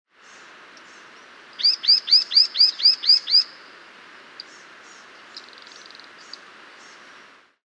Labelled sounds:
Red-capped Forest Warbler (Artisornis metopias)